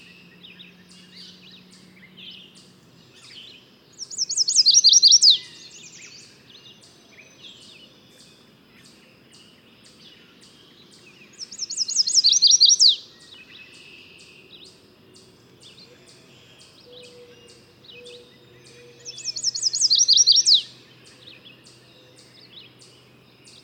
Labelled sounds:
Chestnut-sided Warbler (Setophaga pensylvanica)
- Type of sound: song